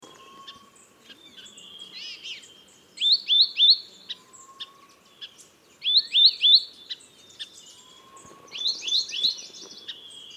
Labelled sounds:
Green Shrike-babbler (Pteruthius xanthochlorus)
- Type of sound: song
- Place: Lama Camp, near Eaglenest WLS, Arunachal Pradesh, India
- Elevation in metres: 2400
- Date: 2019-04-22 13:00